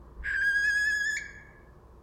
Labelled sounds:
Western Barn Owl (Tyto alba)
- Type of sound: nocturnal flight call
- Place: Arrondissement de Caen (near Feuguerolles-Bully), Calvados, Normandie, France
- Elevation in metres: 60
- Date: 2022-09-21 20:56